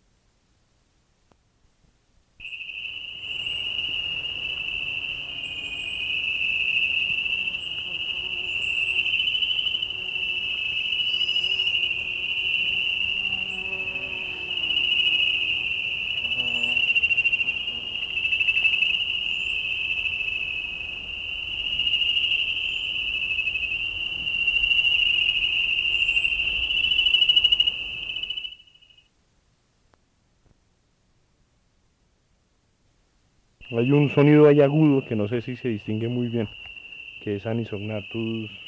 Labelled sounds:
Santa Marta Mountain Tanager (Anisognathus melanogenys)
- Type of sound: song